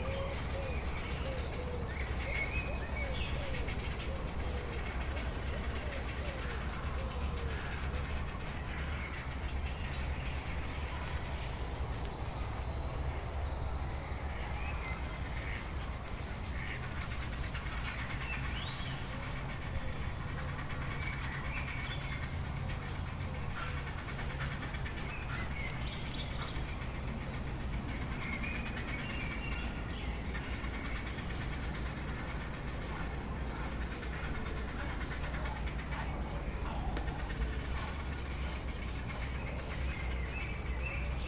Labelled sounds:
Grey Heron (Ardea cinerea)